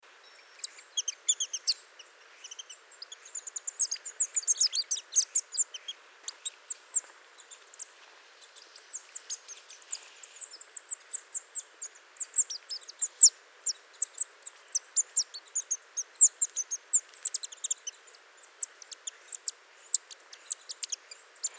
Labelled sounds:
Pardusco (Nephelornis oneilli)
- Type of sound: song?
- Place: Bosque Unchog, Huanuco, Peru
- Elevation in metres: 3500
- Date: 2009-12-12 07:00
- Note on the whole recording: from two or three birds in a flock of about 10; repsonse to playback of this track was immediate, though silent